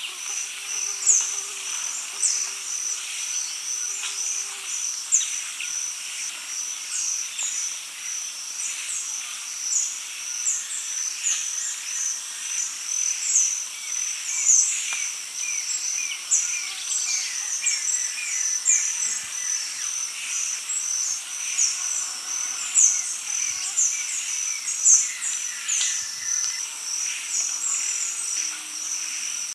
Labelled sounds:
Speckled Spinetail (Cranioleuca gutturata)